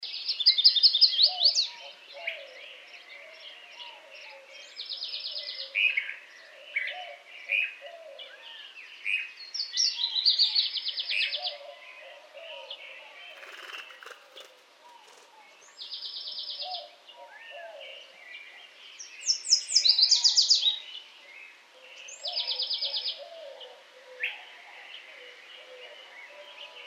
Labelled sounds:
American Yellow Warbler (Setophaga aestiva)
- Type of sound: song
- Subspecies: sonorana
- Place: Portal, Arizona, United States
- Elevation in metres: 1400
- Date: 2015-05-22 07:24
- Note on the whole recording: interval shortened at 0:32 and 0:56